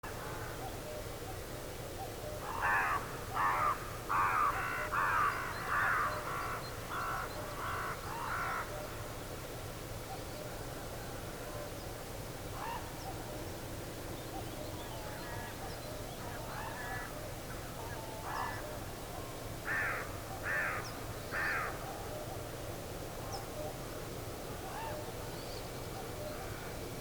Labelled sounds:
Carrion Crow (Corvus corone)
- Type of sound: call, song
- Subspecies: orientalis
- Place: Khonuu, Momskiy Natsional'nyy Ulus, Respublika Sakha (Yakutiya), Russian Federation
- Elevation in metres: 200
- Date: 2021-06-07 07:00